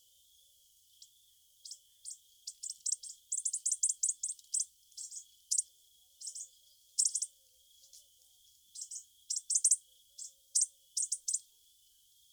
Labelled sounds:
American Bushtit (Psaltriparus minimus)
- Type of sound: call